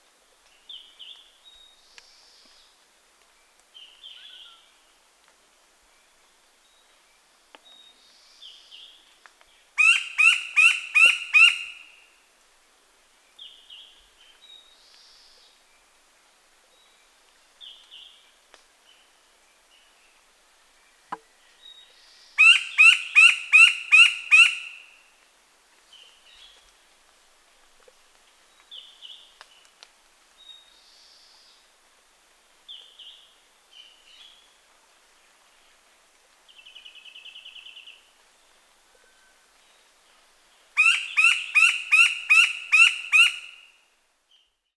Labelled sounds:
Helmeted Woodpecker (Celeus galeatus)
- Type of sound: canto